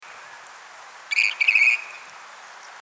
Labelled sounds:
Western Grebe (Aechmophorus occidentalis)
- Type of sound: call
- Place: Cheyenne, Laramie County, Wyoming, United States
- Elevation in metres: 1800
- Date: 2014-05-10 17:05
- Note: This is the disyllabic "crick-creeeek" call of the Western Grebe. The bird was interacting with another individual when it gave this call